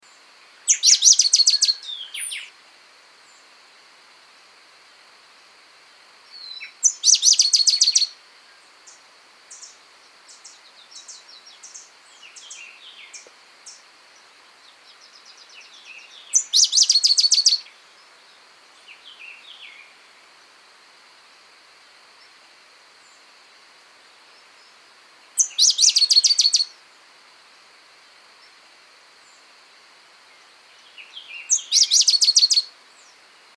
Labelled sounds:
Pale-headed Brushfinch (Atlapetes pallidiceps)
- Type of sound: song
- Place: Yunguilla NR, Azuay, Ecuador
- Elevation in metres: 1800
- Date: 2018-04-06